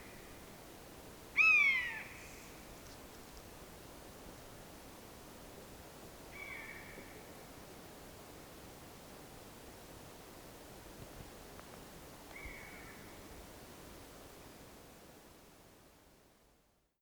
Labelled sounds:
Common Buzzard (Buteo buteo)
- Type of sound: flight call